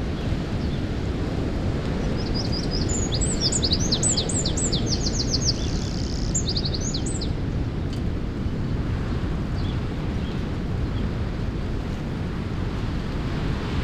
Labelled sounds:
Eurasian Wren (Troglodytes troglodytes)
- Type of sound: song